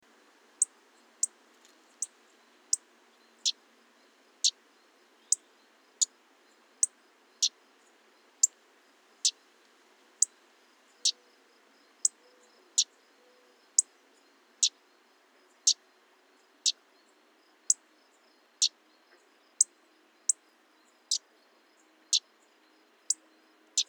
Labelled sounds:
Common Yellowthroat (Geothlypis trichas)
- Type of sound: call
- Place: Lancy Brook Wetlands Brookline / Mason, Hillsborough County, New Hampshire, United States
- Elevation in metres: 110
- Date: 2019-06-22 08:30